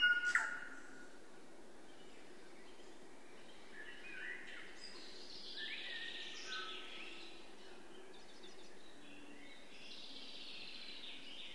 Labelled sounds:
New Zealand Bellbird (Anthornis melanura)
- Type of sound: song